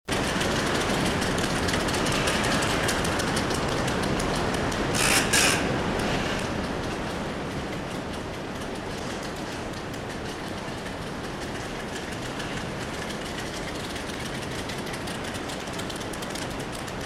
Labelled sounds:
Oilbird (Steatornis caripensis)